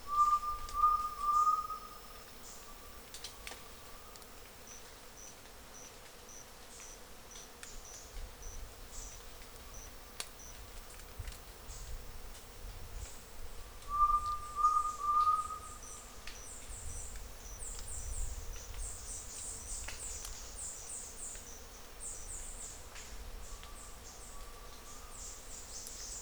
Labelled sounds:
Undulated Tinamou (Crypturellus undulatus)
- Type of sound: song